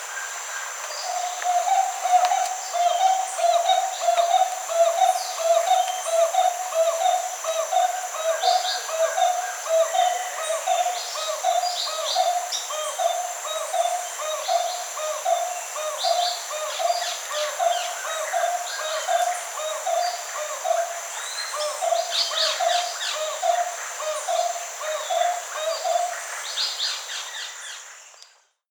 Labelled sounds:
Marbled Wood Quail (Odontophorus gujanensis)
- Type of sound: song
- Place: Reserva Natural La Isla Escondida, Orito, Putumayo, Colombia
- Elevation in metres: 850
- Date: 2020-12-14 14:30